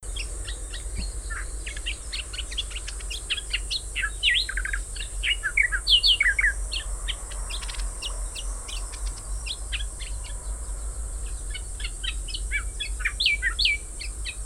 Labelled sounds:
Lesser Swamp Warbler (Acrocephalus gracilirostris)
- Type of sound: song
- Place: Makindu (Hunter's Lodge), Kenya
- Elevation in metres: 950
- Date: 2022-11-20 13:00